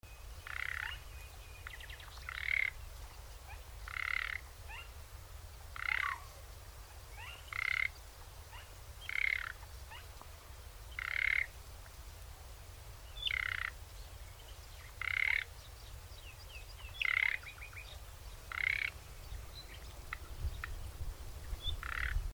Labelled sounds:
Common Nightingale (Luscinia megarhynchos)
- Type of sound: call
- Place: laguna del rincón, córdoba, andalucía, Spain
- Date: 2017-04-10
- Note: Grabado en el carrizal a la orilla de una laguna. Viento bastante fuerte